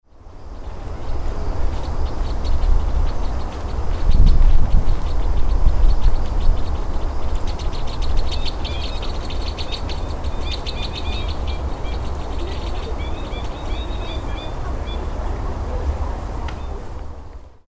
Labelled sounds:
Two-barred Crossbill (Loxia leucoptera)
- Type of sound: call
- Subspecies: bifasciata
- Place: Gothenburg Botanical Garden, Sweden
- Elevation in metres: 80
- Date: 2011-12-05 10:00